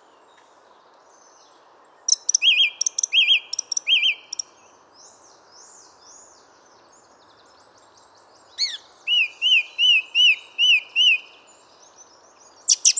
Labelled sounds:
Song Thrush (Turdus philomelos)
- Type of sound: song